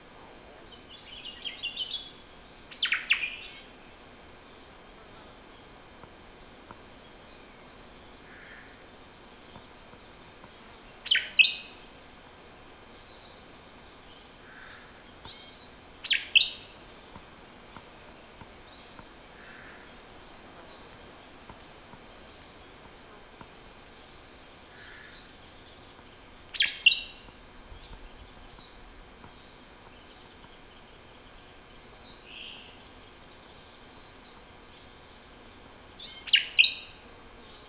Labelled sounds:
Omao (Myadestes obscurus)
- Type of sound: call